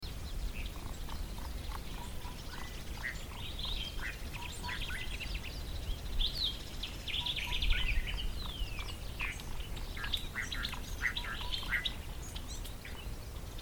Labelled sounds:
Chinspot Batis (Batis molitor)
- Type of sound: call
- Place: Inhaca island, Mozambique
- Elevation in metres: 10
- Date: 2010-08-08 08:30
- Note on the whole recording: Small group of excited birds chasing each other (note sound of wing beats)